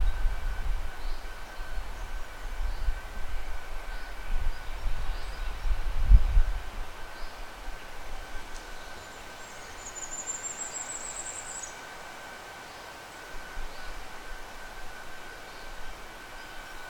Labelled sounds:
Common Firecrest (Regulus ignicapilla)
- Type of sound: song
- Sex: male
- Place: Great Britain (near Landford), Wiltshire, England, United Kingdom
- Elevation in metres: 50
- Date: 2021-05-04 11:53